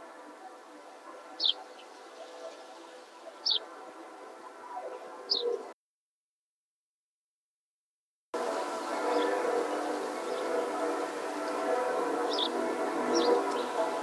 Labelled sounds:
House Sparrow (Passer domesticus)